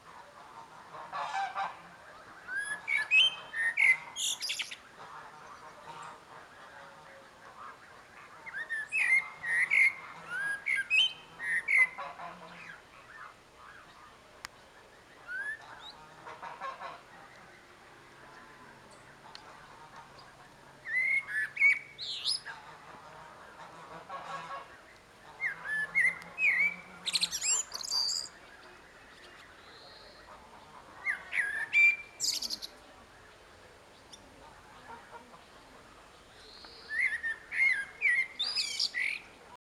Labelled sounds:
Common Blackbird (Turdus merula)
- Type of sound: song